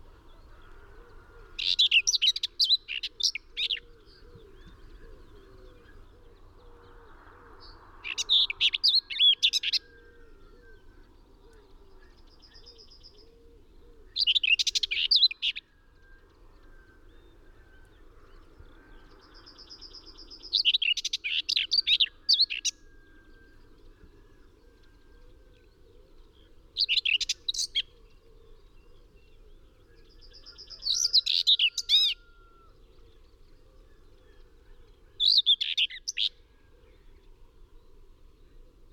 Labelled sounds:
Common Whitethroat (Curruca communis)
- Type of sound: song